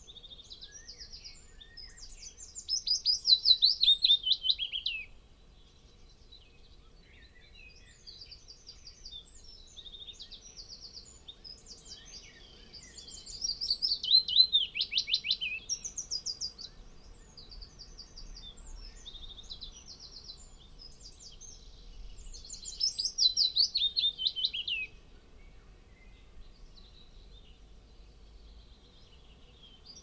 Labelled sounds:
Willow Warbler (Phylloscopus trochilus)
- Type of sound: song